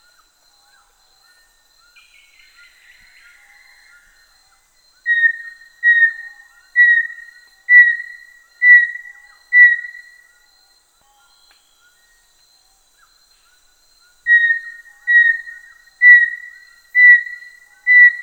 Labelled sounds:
Bartlett's Tinamou (Crypturellus bartletti)
- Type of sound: song